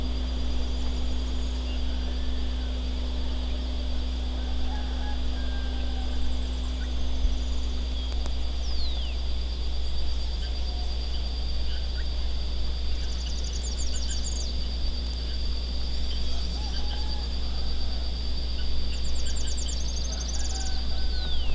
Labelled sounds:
Short-tailed Nighthawk (Lurocalis semitorquatus)
- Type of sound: flight call
- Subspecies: stonei
- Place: Distrito Metropolitano de Quito, Pichincha, Parroquia Nanegalito, Nueva Granada, Hacienda Los Yumbos, Ecuador
- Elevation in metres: 1600
- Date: 2023-05-14 05:44